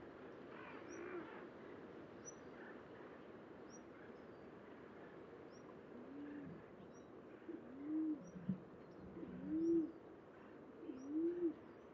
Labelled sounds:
Band-tailed Pigeon (Patagioenas fasciata)